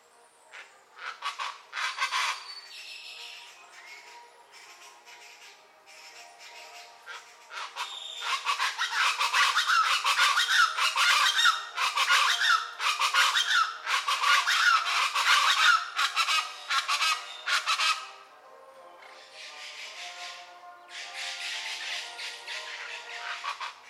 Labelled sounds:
Plain Chachalaca (Ortalis vetula)
- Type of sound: song